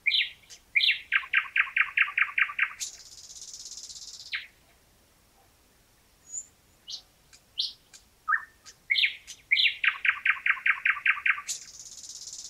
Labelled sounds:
Thrush Nightingale (Luscinia luscinia)
- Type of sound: song